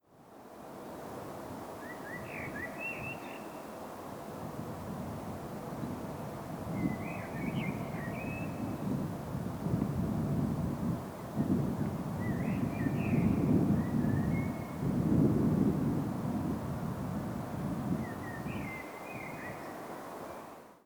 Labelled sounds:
Common Blackbird (Turdus merula)
- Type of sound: song
- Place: Monument A Georges Brugmann (near Jette), Bruxelles, Belgium
- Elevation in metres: 40
- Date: 2020-04-17 05:04
- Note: Editing: amplify +10 db